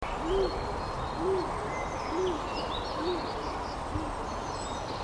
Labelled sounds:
Stock Dove (Columba oenas)
- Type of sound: song
- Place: Fiskarsinmäki, Lasilaakso, Espoo, Uusimaa, Finland
- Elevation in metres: 10
- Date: 2015-04-06 11:30